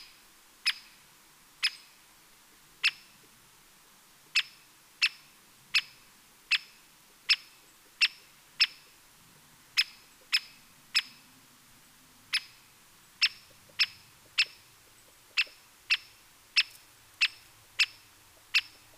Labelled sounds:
Great Spotted Woodpecker (Dendrocopos major)